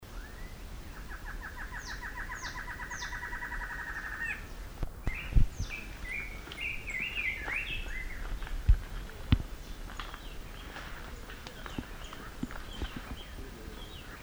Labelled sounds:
Barred Antshrike (Thamnophilus doliatus)
- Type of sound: song
- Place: Nacimiento area of Rio Sabinas, Tamaulipas, Mexico
- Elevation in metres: 200
- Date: 1989-08-10
- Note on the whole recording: Song after playback